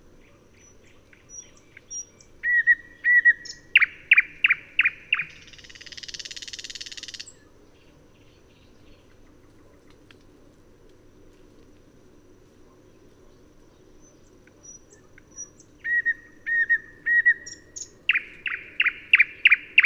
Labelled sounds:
Thrush Nightingale (Luscinia luscinia)
- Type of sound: song